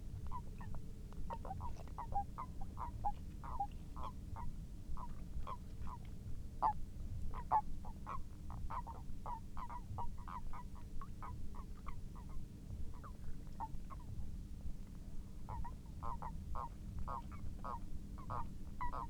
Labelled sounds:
Common Toad (Bufo bufo)
- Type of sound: advertisement call